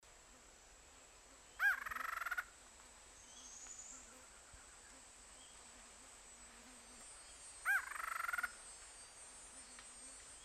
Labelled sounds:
Black-crowned Antshrike (Thamnophilus atrinucha)
- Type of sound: call
- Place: Altos del Torreón, Altos de Cerro Azul, Panama
- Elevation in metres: 800
- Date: 2011-03-22